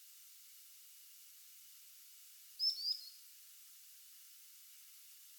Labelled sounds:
Common Sandpiper (Actitis hypoleucos)
- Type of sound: nocturnal flight call
- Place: Bremerhaven, Bremen, Germany
- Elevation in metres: 10
- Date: 2020-05-14 00:30